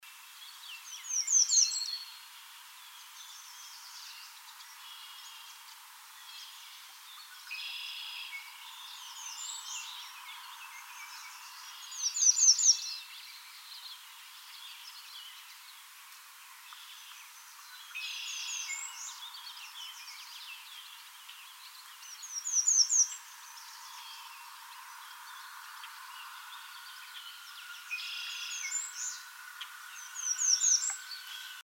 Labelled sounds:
American Redstart (Setophaga ruticilla)
- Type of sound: song
- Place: Tawas Point, Michigan, United States
- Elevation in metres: 180
- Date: 2016-05-21